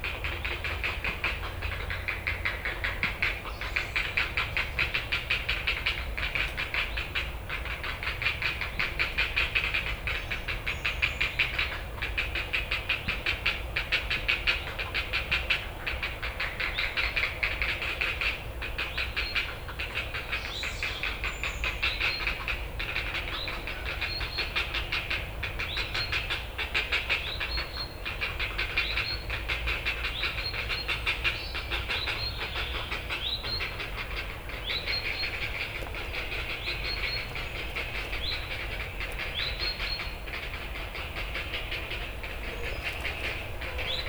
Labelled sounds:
Grey Heron (Ardea cinerea)
- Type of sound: fledgling calls